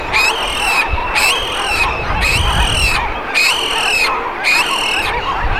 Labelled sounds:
Cassin's Auklet (Ptychoramphus aleuticus)
- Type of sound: Call
- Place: Southeast Farallon Island, United States
- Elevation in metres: 20
- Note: Southeast Farallon Island, North Landing